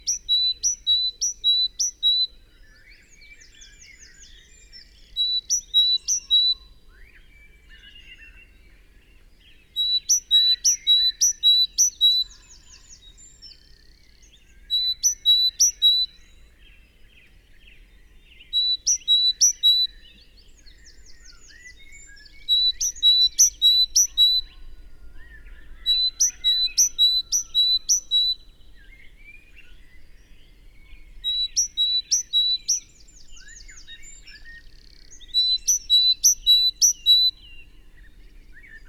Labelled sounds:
Great Tit (Parus major)
- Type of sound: song
- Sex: male
- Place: Ryedale District (near Helperthorpe), North Yorkshire, England, United Kingdom
- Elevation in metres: 80
- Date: 2012-04-08 05:36
- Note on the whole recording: Great tit song soundscape ... not filtered ... parabolic